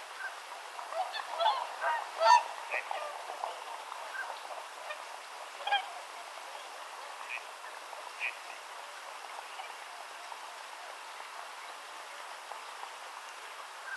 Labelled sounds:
Whooper Swan (Cygnus cygnus)